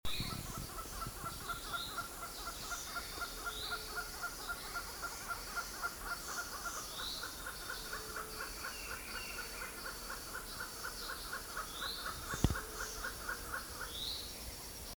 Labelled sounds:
Grey-headed Kite (Leptodon cayanensis)
- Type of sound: song
- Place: Atibaia, SP, Brazil
- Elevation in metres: 800
- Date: 2014-10-07 11:30